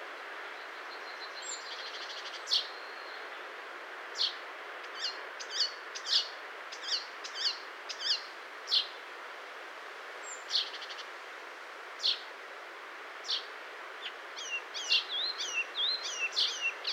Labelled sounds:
Icterine Warbler (Hippolais icterina)